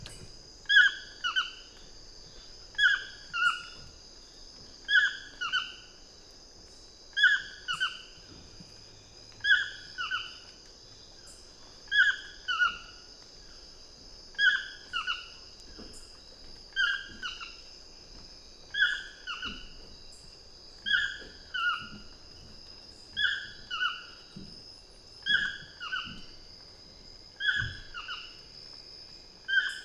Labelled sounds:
Yellow-throated Toucan (Ramphastos ambiguus)
- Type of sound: song
- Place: Un Poco del Choco, Pichincha, Ecuador
- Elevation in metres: 1700
- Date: 2019-08-21 17:00